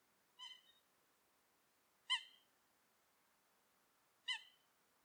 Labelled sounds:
Eurasian Coot (Fulica atra)
- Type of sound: nocturnal flight call
- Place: Middelburg, Middelburg, Zeeland, Netherlands
- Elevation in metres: 0
- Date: 2020-06-02 0:17